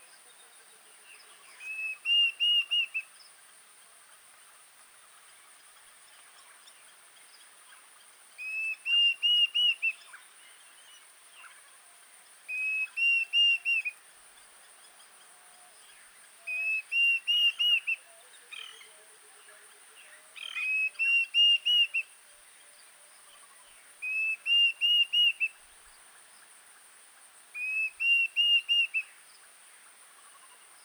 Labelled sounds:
Diederik Cuckoo (Chrysococcyx caprius)
- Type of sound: song